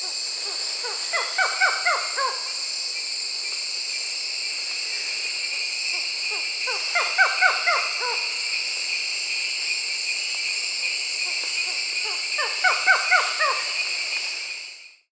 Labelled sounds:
Lined Forest Falcon (Micrastur gilvicollis)
- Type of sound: song
- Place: Reserva Natural Palmarí, Río Javarí, Amazonas, Brazil
- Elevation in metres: 80
- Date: 2020-09-23 10:00